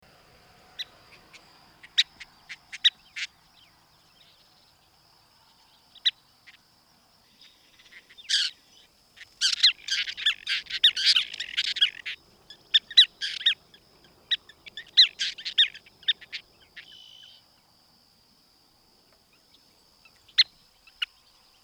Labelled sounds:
Scissor-tailed Flycatcher (Tyrannus forficatus)
- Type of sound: call
- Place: US-83, Real Co., Texas, United States
- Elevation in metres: 700
- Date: 2013-04-16 11:00